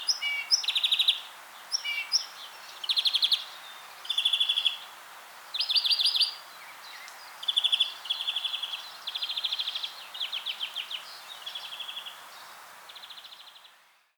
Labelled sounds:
European Greenfinch (Chloris chloris)
- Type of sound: song